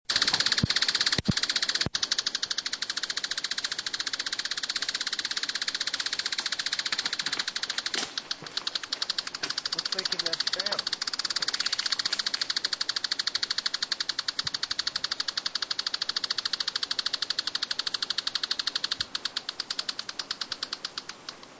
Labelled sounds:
Olivaceous Woodcreeper (Sittasomus griseicapillus)
- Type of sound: song
- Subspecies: sylviellus
- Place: Itatiaia National Park - Agulhas Negras road, Brazil
- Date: 1997-09-09
- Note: Harsh trillrill